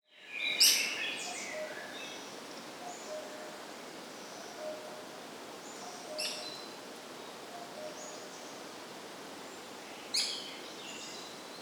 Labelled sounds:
Great Spotted Woodpecker (Dendrocopos major)
- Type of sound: call
- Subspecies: poelzami
- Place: Chamestan Jungle, Chammaz Kola, Nur, Mazandaran Province, Iran
- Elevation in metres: 0
- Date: 2022-04-21 17:25